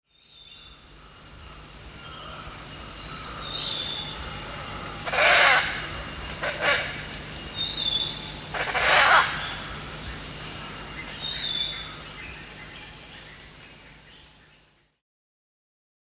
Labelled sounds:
Black Hornbill (Anthracoceros malayanus)
- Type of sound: call
- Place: Malua Forest Reserve, Sabah, Borneo, Malaysia
- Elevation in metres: 240